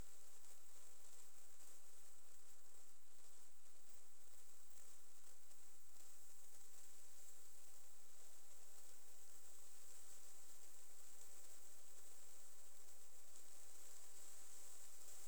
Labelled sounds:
Grey Bush-Cricket (Platycleis albopunctata)
- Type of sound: calling song
- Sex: male
- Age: adult
- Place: Lac d'Oredon to Col de Menté (by car), France
- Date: 2020-08-13 17:11